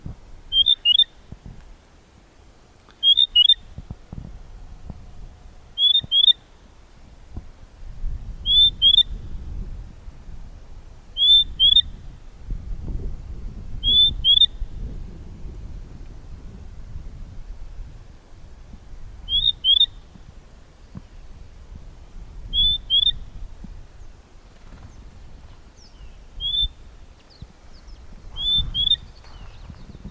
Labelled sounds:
Large-billed Lark (Galerida magnirostris)
- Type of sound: call, imitation
- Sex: male
- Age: adult
- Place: Welgevonden farm SE of BFN, Bloemfontein, Free State, South Africa
- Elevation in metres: 1400
- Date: 2020-08-15 10:00
- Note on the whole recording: Do playback of Sasol 2020 app, last part of call imitates Spikeheeled Lark